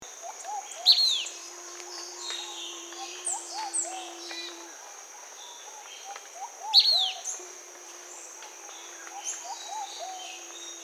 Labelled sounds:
Blackish Pewee (Contopus nigrescens)
- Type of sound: song
- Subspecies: nigrescens
- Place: Shaime, Zamora-Chinchipe, Ecuador
- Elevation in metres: 960
- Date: 2007-12-25 10:00